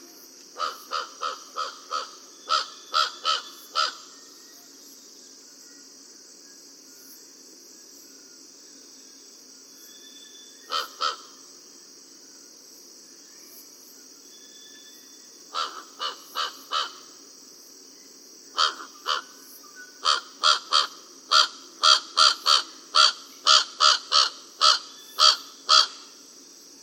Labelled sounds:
Long-billed Crow (Corvus validus)
- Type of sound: call
- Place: Primary hill forest, East Morotai, Morotai Island, North Maluku, Indonesia
- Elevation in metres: 450
- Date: 2017-07-13 08:00